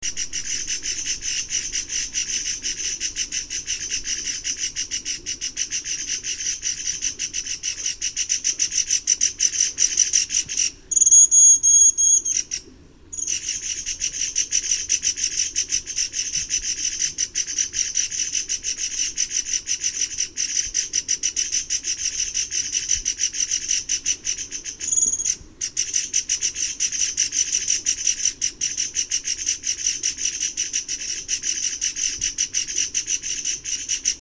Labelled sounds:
Rufous Sibia (Heterophasia capistrata)
- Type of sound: call
- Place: Gumbadara, West Bengal, India
- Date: 2006-01-19